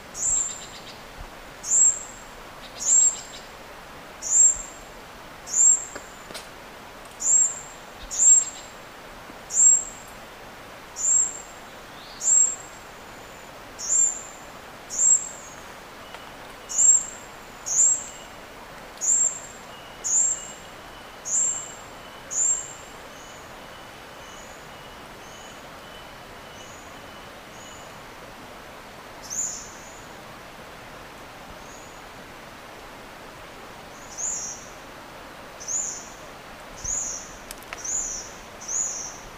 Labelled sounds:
Sao Tome Shorttail (Motacilla bocagii)
- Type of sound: song
- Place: Monte Carmo, Sao Tome
- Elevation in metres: 500
- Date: 2016-08-09 07:00
- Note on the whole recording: Altitude and location are approximate, a forest ridge well above the classic campsite used by birdtour companies